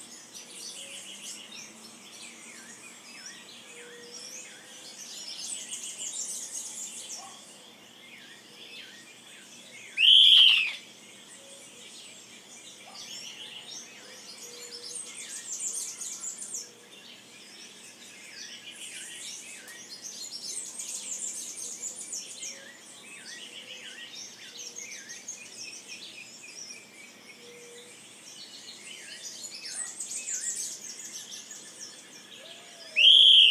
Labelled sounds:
Yellow-bellied Elaenia (Elaenia flavogaster)
- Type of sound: call